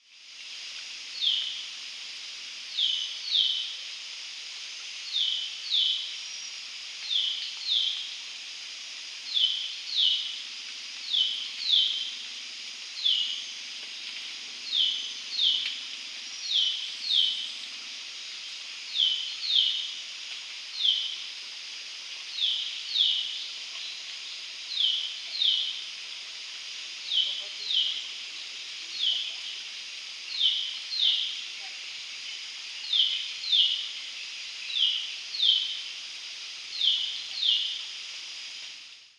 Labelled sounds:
Temminck's Babbler (Pellorneum pyrrogenys)
- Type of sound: song
- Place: Gunung Halimun NP, West Java, Indonesia
- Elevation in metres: 1300
- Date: 2015-02-11 09:00